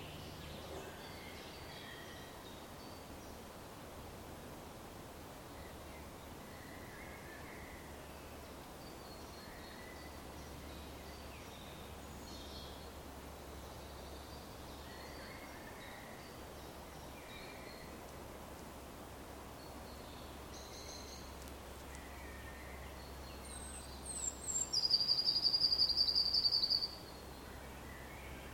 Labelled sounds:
Eurasian Blackcap (Sylvia atricapilla)